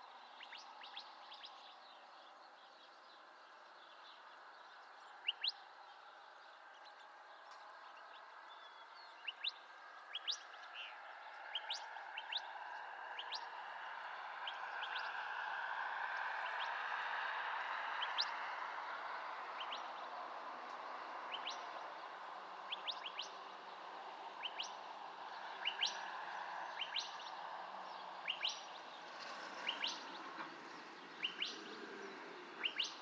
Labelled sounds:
Curve-billed Thrasher (Toxostoma curvirostre)
- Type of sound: call